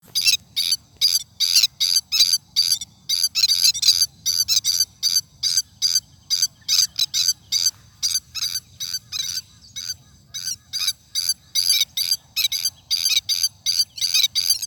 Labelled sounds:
Masked Lapwing (Vanellus miles)
- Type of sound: call
- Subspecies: miles
- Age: adult
- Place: Muirhead, City of Darwin, Northern Territory, Australia
- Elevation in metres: 20
- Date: 2022-09-14 07:09